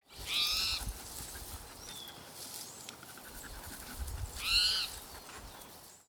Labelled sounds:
Spotted Towhee (Pipilo maculatus)
- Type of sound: call
- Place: South Mesa Trailhead, Boulder County, Colorado, United States
- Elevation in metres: 1700
- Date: 2018-07-06 10:30